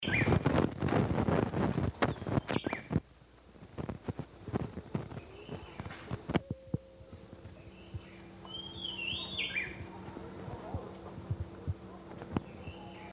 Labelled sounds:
Speckle-breasted Wren (Pheugopedius sclateri)
- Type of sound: call
- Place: Colombia La Vega, inmediaciones Laguna del Tabacal, Colombia
- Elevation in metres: 1600
- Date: 2008-01-15 08:00